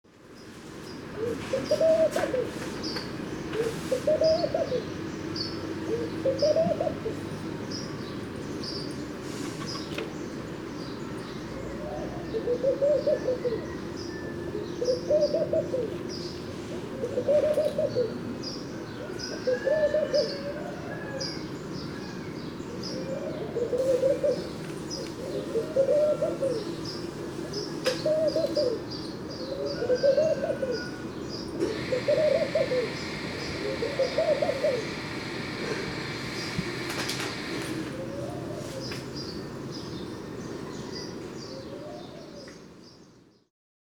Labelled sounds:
Laughing Dove (Spilopelia senegalensis)
- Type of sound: song
- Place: Nouakchott, Nouakchott, Trarza, Mauritania
- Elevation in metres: 0
- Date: 1999-04-02 09:00